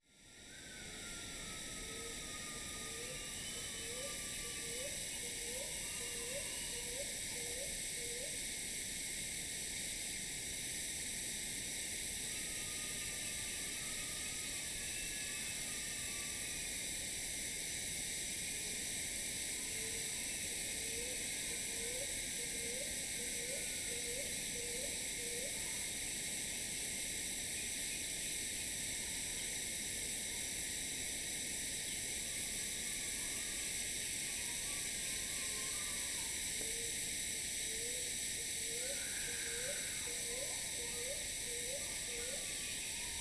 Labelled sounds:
Pacific Emerald Dove (Chalcophaps longirostris)
- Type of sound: call
- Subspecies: sandwichensis
- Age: adult
- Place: Lowlipag, Vanuatu
- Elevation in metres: 320
- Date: 2020-10-24 8:00